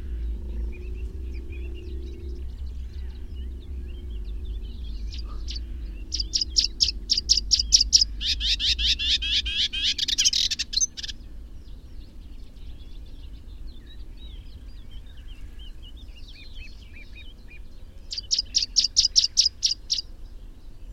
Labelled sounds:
Melodious Warbler (Hippolais polyglotta)
- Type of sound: song